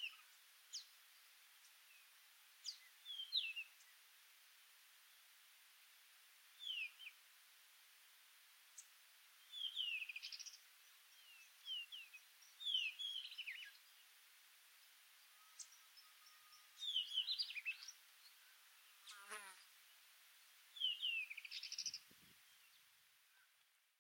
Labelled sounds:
Black Scrub Robin (Cercotrichas podobe)
- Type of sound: song